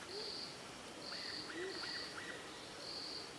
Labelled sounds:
Ochre-backed Woodpecker (Celeus ochraceus)
- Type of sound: song
- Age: adult
- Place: Condomínio Mansões do Araguaia - Nova Crixás, Goiás, Brazil
- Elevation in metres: 240
- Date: 2023-10-13 6:00
- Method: in the hand